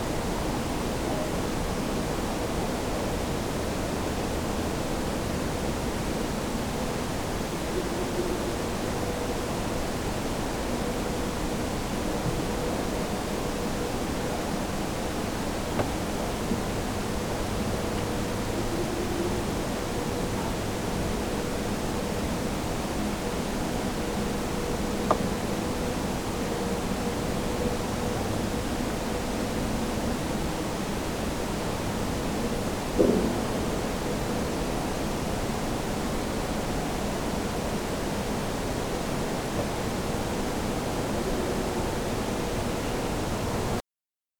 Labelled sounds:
Ural Owl (Strix uralensis)
- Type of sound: song